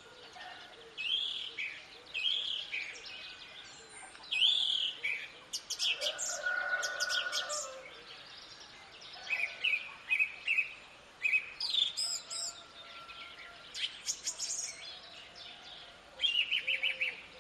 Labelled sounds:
Song Thrush (Turdus philomelos)
- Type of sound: song